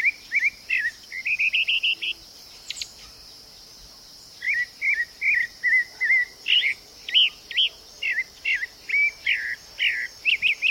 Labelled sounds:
Pale-breasted Thrush (Turdus leucomelas)